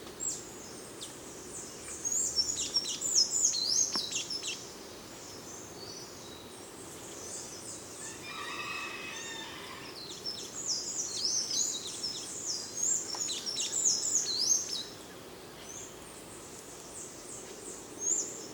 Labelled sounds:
Sayaca Tanager (Thraupis sayaca)
- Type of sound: song